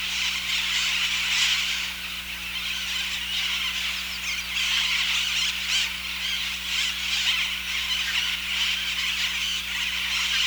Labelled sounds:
Blue-crowned Parakeet (Thectocercus acuticaudatus)
- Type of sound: flight call